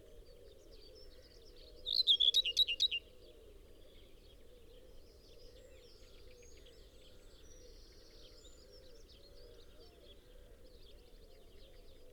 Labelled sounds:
Common Whitethroat (Curruca communis)